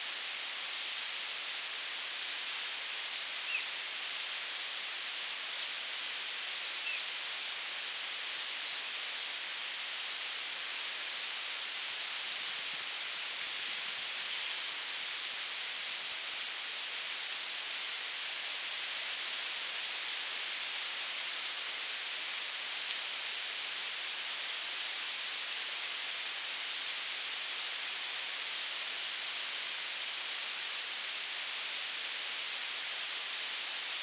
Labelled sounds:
Salvadori's Antwren (Myrmotherula minor)